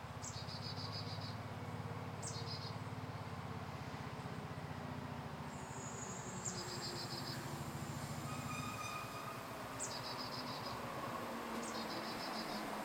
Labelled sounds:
Carolina Chickadee (Poecile carolinensis)